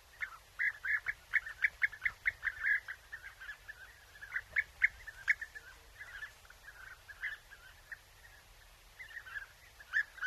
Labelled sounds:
European Bee-eater (Merops apiaster)